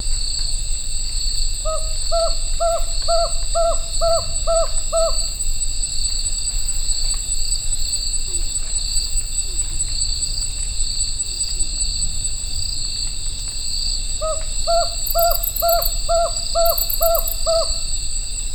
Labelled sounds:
Torotoroka Scops Owl (Otus madagascariensis)
- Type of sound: song
- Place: Ambanja, Diana, Antsiranana Province, Madagascar
- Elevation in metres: 50
- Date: 2020-11-25 20:20